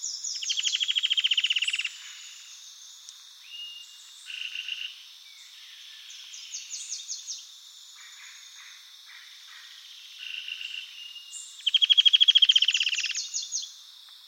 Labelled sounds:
Yellow-breasted Antwren (Herpsilochmus axillaris)
- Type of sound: song
- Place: Quebrada Mishquiyacu, Moyobamba, San Martin, Peru
- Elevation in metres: 1400
- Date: 2015-06-25 09:30